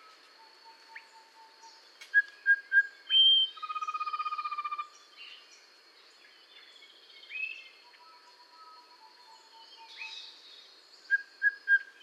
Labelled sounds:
Rufous-and-white Wren (Thryophilus rufalbus)
- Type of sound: song
- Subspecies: rufalbus
- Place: Limonar, near El Triunfo, Chiapas, Mexico
- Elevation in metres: 1100
- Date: 2015-03-28 07:48
- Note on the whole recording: first song natural, interval then altered, rest in response to playback of one song